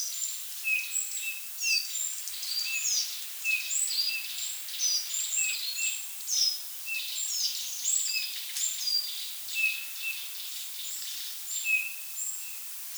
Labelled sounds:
Eurasian Bullfinch (Pyrrhula pyrrhula)